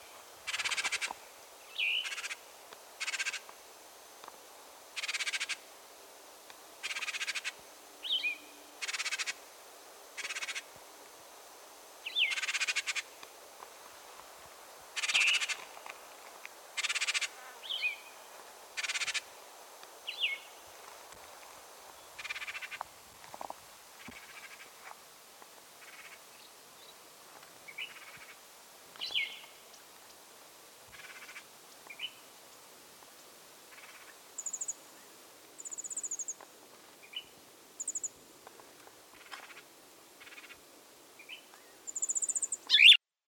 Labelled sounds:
Juniper Titmouse (Baeolophus ridgwayi)
- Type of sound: call